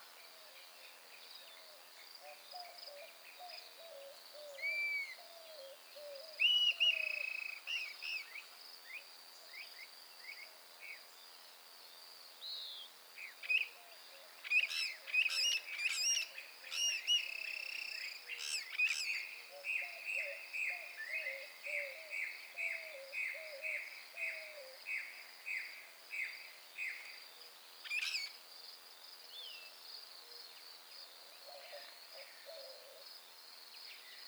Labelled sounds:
Dusky-capped Flycatcher (Myiarchus tuberculifer)
- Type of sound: call